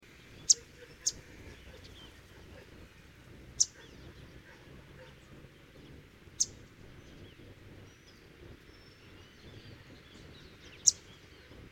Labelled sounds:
Mangrove Warbler (Setophaga petechia)
- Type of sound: call
- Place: El Bordo, Tlalpizahuac, Mexico
- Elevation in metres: 2200
- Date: 2021-10-04 08:00